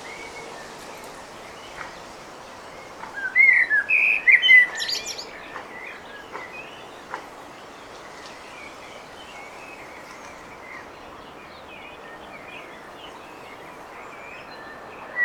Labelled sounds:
Common Blackbird (Turdus merula)
- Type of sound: song